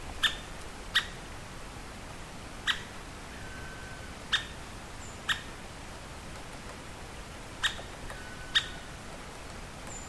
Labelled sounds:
Eurasian Three-toed Woodpecker (Picoides tridactylus)
- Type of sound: alarm call
- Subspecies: alpinus
- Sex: male
- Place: Partizánska Ľupča, Liptovský Mikuláš, Žilinský kraj, Slovakia
- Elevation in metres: 1200
- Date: 2018-09-22 16:30
- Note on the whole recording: No modification. Mature spruce forest. The bird was heard at a distance, and came closer after playback. Then it started tapping at feeding and after about five minutes, alarming, as I approached. Thus playback had probably little effect on the call, it was rather because of my presence